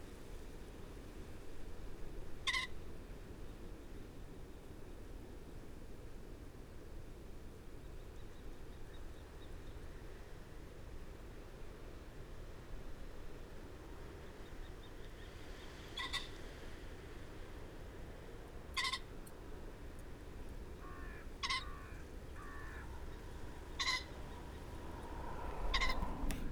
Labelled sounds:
Common Pheasant (Phasianus colchicus)
- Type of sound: call
- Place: Ryedale District (near Helperthorpe), North Yorkshire, England, United Kingdom
- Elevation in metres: 80
- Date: 2021-10-03 07:18
- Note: Pheasant territorial call ... not edited ... background noise